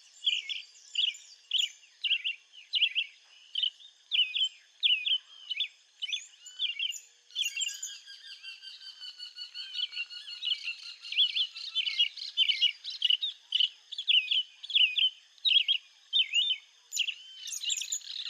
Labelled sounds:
Black-billed Thrush (Turdus ignobilis)
- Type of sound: song